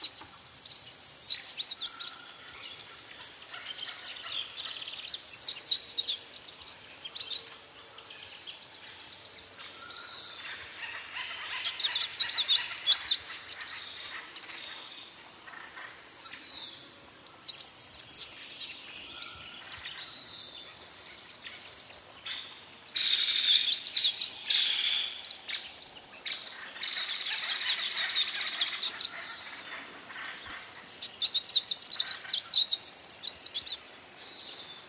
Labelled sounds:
American Yellow Warbler (Setophaga aestiva)
- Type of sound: song